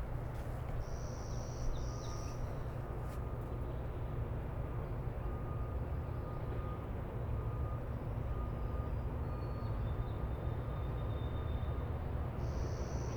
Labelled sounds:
White-throated Sparrow (Zonotrichia albicollis)
- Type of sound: song